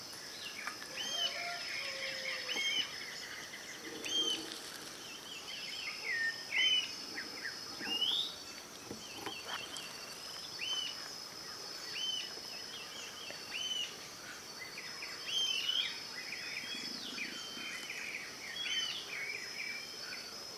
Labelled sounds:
Rufous-tailed Jacamar (Galbula ruficauda)
- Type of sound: call
- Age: adult
- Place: Condomínio Mansões do Araguaia - Nova Crixás, Goiás, Brazil
- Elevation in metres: 240
- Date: 2023-10-13 6:14
- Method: in the hand